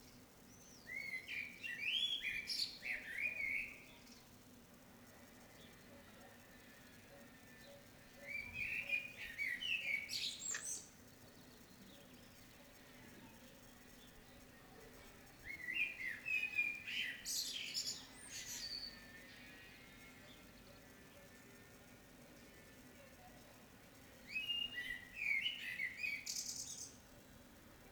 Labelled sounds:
Common Blackbird (Turdus merula)
- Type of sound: song
- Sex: male
- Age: adult
- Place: Villa Reatina, Rieti, Provincia di Rieti, Lazio, Italy
- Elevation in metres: 420
- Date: 2020-05-01 19:00